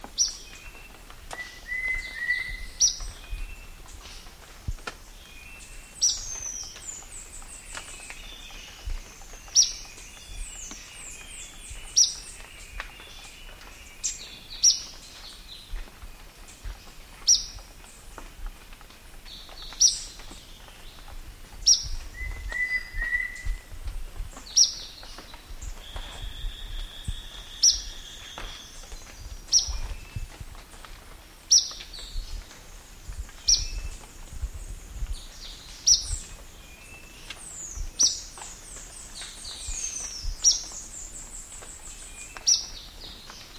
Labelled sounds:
Ornate Flycatcher (Myiotriccus ornatus)
- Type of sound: song
- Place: Ricaurte, RN La Planada, Narino, Colombia
- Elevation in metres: 2000
- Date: 2004-08-08 6:30